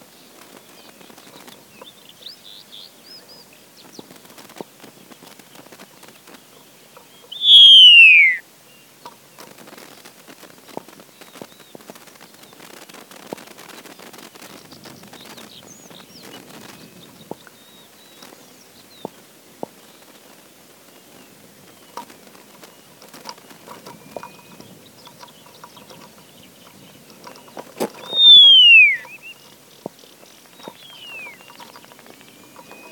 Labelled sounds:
Karoo Long-billed Lark (Certhilauda subcoronata)
- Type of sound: song